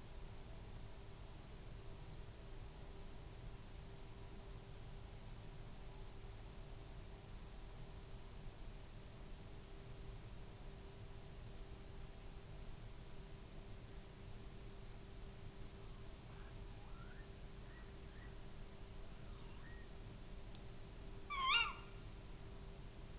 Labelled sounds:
Tawny Owl (Strix aluco)